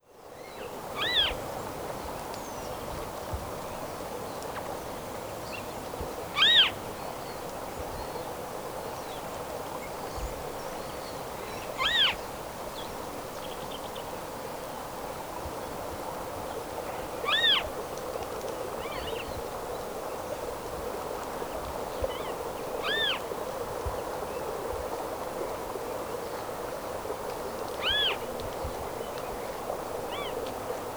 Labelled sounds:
Western Marsh Harrier (Circus aeruginosus)
- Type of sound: call, flight call, song
- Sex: male
- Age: adult
- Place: Alfaro (near Rincón de Soto), La Rioja, La Rioja, Spain
- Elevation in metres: 300
- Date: 2024-02-03 13:15
- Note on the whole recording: In the foreground, it is possible to hear an adult male vocalising while performing display flights and stinging flights